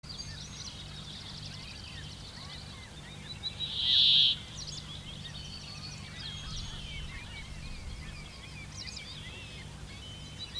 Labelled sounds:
Brambling (Fringilla montifringilla)
- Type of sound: song
- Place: Zapolyarnyy rayon, Nenetskiy, Russian Federation
- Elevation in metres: 0
- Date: 2017-06-23 03:30